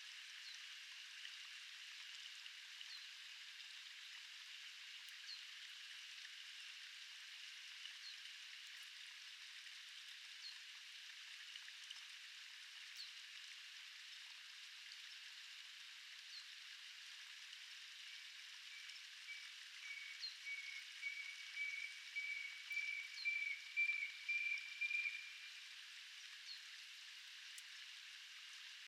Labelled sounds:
Eared Quetzal (Euptilotis neoxenus)
- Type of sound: song